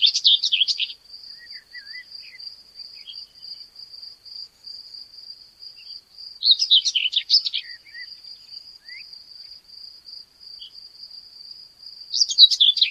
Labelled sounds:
Common Whitethroat (Curruca communis)
- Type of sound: song